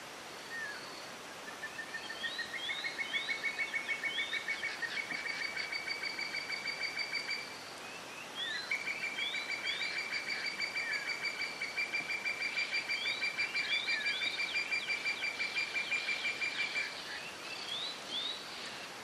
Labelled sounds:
Great Black Hawk (Buteogallus urubitinga)
- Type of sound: song
- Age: adult
- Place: Santa Rita do Novo Destino, Goiás, Chácara Jayrson, Brazil
- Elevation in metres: 500
- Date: 2023-03-30 6:39
- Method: in the hand